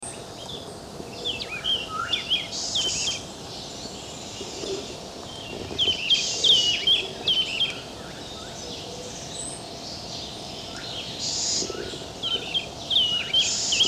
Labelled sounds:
Plumbeous-backed Thrush (Turdus reevei)
- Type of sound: song
- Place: near Sozoranga, Loja, Ecuador
- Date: 1991-02-04
- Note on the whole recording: Previously published on AVoCet as AV10206. Certainty: 100%. ID determined by: not specifically indicated; recordist normally sees birds recorded and indicates if any question; matches XC cuts. GPS: Google Earth